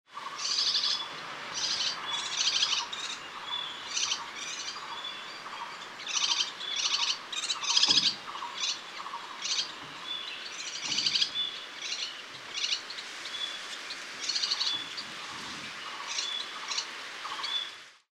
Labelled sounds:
Black-chinned Yuhina (Yuhina nigrimenta)
- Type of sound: call
- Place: Mohan area, Corbett NP buffer zone, Uttarakhand, India
- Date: 2019-04-10 17:30